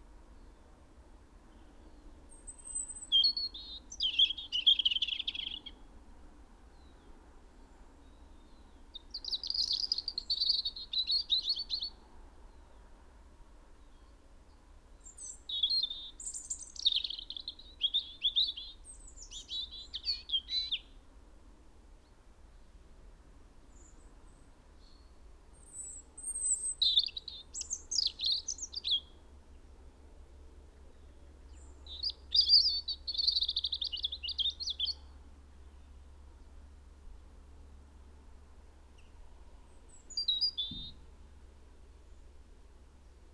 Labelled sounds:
European Robin (Erithacus rubecula)
- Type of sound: song